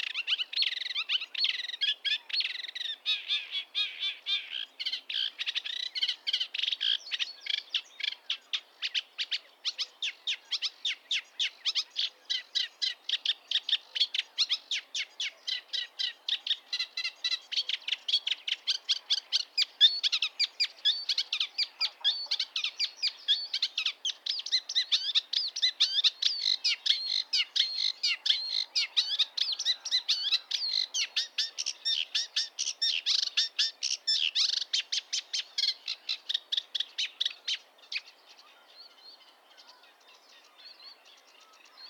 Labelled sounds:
Eurasian Reed Warbler (Acrocephalus scirpaceus)
- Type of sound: song